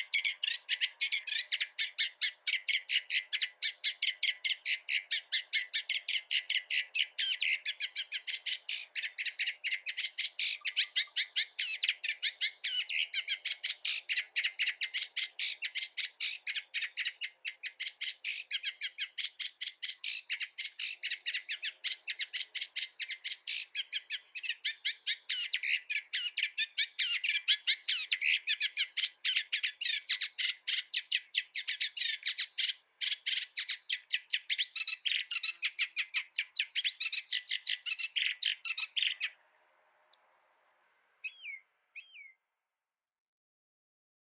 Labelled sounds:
Eurasian Reed Warbler (Acrocephalus scirpaceus)
- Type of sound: song